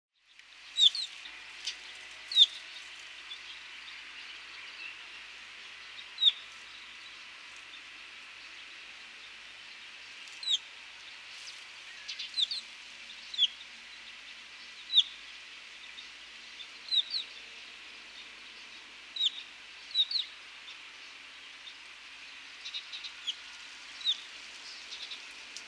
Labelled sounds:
Saxaul Sparrow (Passer ammodendri)